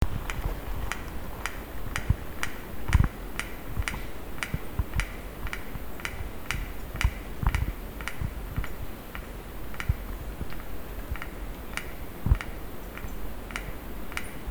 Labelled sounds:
Horned Guan (Oreophasis derbianus)
- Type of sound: alarm call
- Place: Mexico, Chiapas El Triunfo
- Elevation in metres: 2100
- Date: 2013-01-03 16:00
- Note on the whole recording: Available from the recordist in .wav format. Two call types, the percussive clacking constant though most of cut and a snarling sound given at near 6:00, near 6:20, and after 6:30 as the bird flew. The recording quality is best from about 2:20 on; the increase in volume between 0:00 and 3:00 is due to the recordist's self-positioning and adjusting the gain on the recorder, not to any changes in the sound produced by the bird. The bird flushed from somewhere near the trail and perched in full view and exposed at a distance of approximately 10 meters for approximately 10 minutes. The final 6.5 minutes of those ten are represented by this cut. The noise that sounds like a camera shutter is just that. The sound that begins at 2:30 and continues on-and-off for much of cut is apparently a Mexican Gray Squirrel, fide Nathan Pipelow